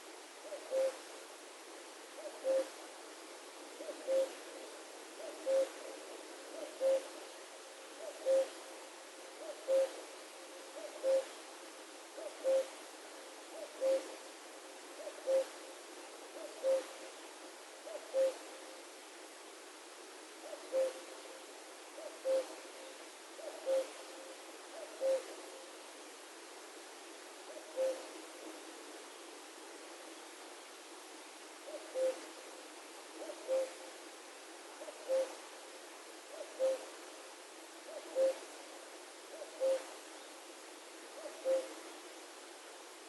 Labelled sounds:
Common Cuckoo (Cuculus canorus)
- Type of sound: song